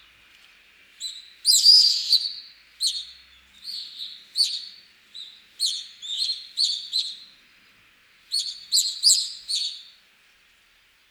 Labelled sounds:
Pallid Swift (Apus pallidus)
- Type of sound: call
- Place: Coria del Río, Sevilla, Andalucía, Spain
- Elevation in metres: 0
- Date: 2018-06-16 21:00
- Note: Bird in the nest